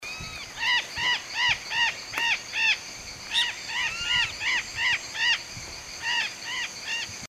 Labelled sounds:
Blue-winged Macaw (Primolius maracana)
- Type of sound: call
- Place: Monte Alegre, State of Pará, Brazil
- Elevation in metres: 70
- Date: 2009-03-20 17:00